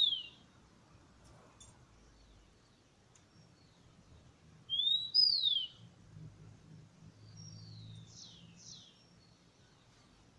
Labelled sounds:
Rufous-collared Sparrow (Zonotrichia capensis)